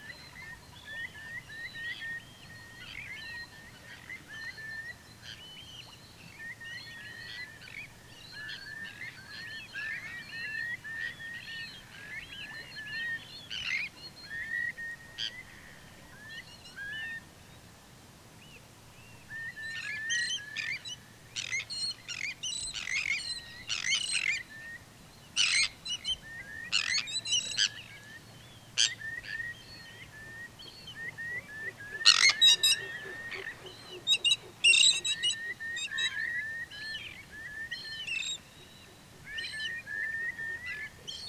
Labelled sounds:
Sandwich Tern (Thalasseus sandvicensis)
- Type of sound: nocturnal flight call
- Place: Ireland (near Ballyvoge), Cork, County Cork, Ireland
- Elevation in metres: 50
- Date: 2021-08-23 03:00